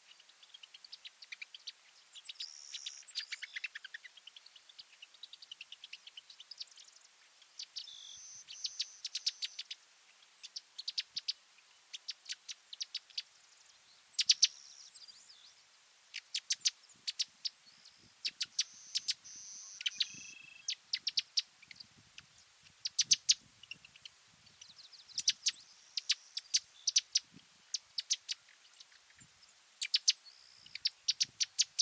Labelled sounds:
Sedge Wren (Cistothorus stellaris)
- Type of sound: call